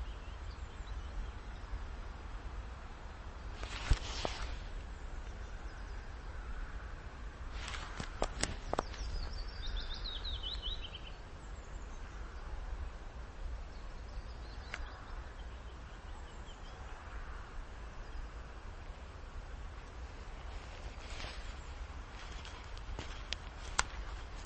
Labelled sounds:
Willow Warbler (Phylloscopus trochilus)
- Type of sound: song